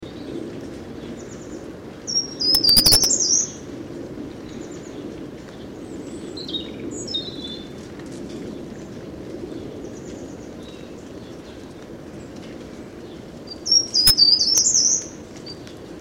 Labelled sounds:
Short-toed Treecreeper (Certhia brachydactyla)
- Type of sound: song
- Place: Meyzieu, Rhône, Auvergne-Rhône-Alpes, France
- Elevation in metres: 190
- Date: 2018-02-14 10:00